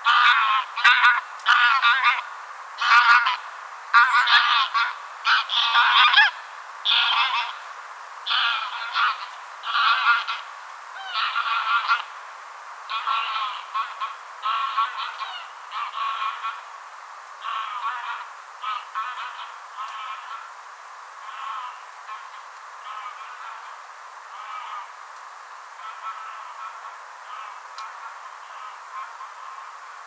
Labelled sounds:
Greylag Goose (Anser anser)
- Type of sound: flight call